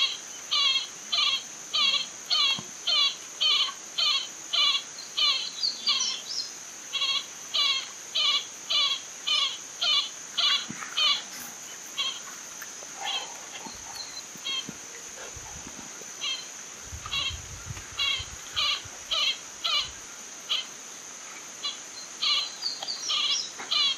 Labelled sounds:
Least Grebe (Tachybaptus dominicus)
- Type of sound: call